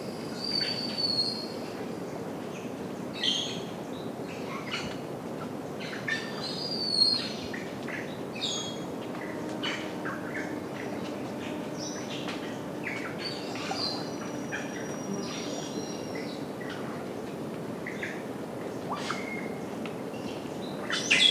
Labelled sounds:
Red-bellied Grackle (Hypopyrrhus pyrohypogaster)